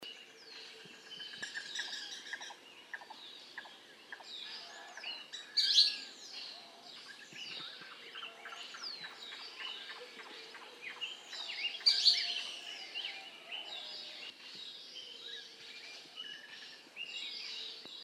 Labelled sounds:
Yellow-billed Cuckoo (Coccyzus americanus)
- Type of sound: call
- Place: Las Cabras, Álamos, Sonora, Mexico
- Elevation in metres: 300
- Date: 2018-07-21 05:16
- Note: C. c. occidentalis of some authors; population listed as Threatened in U.S.; sounds like two birds, both distant, with a call and then an answering call